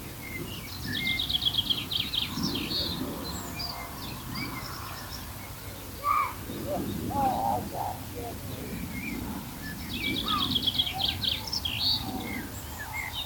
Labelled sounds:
Common Chaffinch (Fringilla coelebs)
- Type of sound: song
- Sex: male
- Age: adult
- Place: Vremde Don Bosco (near Boechout), Antwerpen, Vlaams Gewest, Belgium
- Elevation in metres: 20
- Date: 2019-05-09